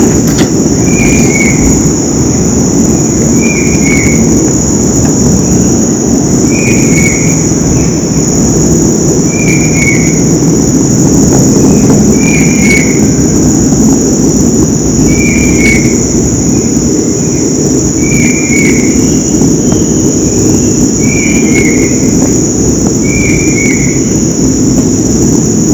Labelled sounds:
Brown-winged Kingfisher (Pelargopsis amauroptera)
- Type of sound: song
- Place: Sri Pangnga Mangrove Forest, Thailand
- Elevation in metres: 20
- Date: 2024-03-09 06:30